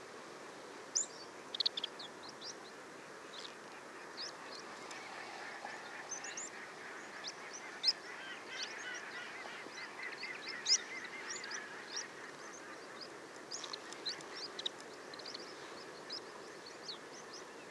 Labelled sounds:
Lapland Longspur (Calcarius lapponicus)